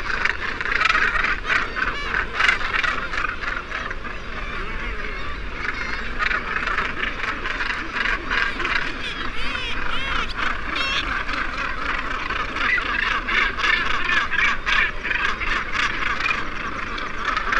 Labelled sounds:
Northern Gannet (Morus bassanus)